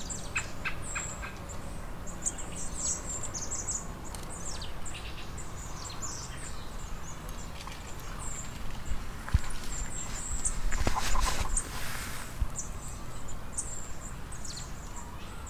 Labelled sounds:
Chestnut-backed Chickadee (Poecile rufescens)
- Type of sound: call